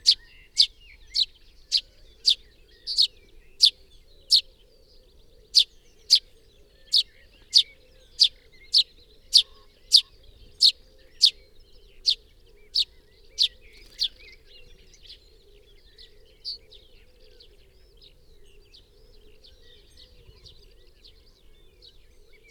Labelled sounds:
Eurasian Tree Sparrow (Passer montanus)
- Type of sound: song